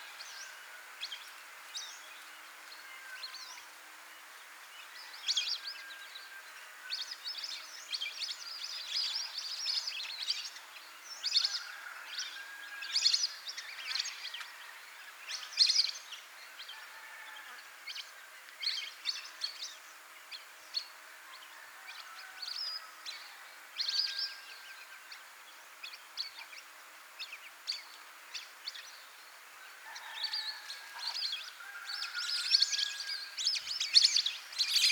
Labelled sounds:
Lesser Whistling Duck (Dendrocygna javanica)
- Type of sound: call